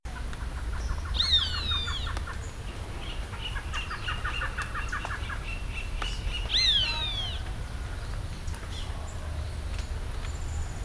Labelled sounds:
Roadside Hawk (Rupornis magnirostris)
- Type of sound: song
- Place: El Valle de Antón, Coclé Province, Panama
- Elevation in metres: 600
- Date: 2017-09-24 07:29